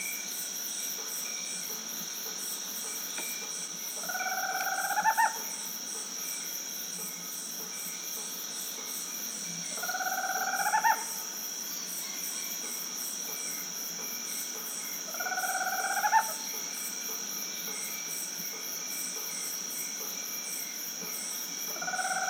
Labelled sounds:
Tropical Screech Owl (Megascops choliba)
- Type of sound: song